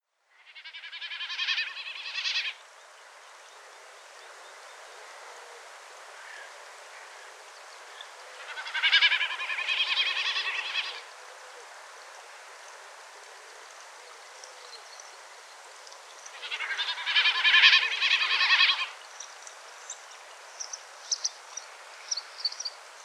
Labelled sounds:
Common Snipe (Gallinago gallinago)
- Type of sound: flight call, song
- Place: Dønna, Nordland, Norway
- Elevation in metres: 240
- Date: 2015-05-19 19:30